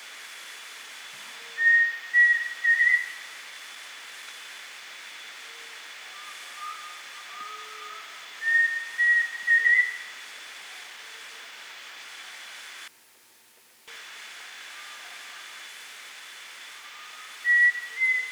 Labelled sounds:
Pheasant Cuckoo (Dromococcyx phasianellus)
- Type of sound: song
- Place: Rio Araguaia, Parque Estadual do Cantão, Pium, Tocantins, Brazil
- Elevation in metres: 170
- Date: 1999-09-21 18:30
- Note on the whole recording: DCB 280-14, natural and after play-back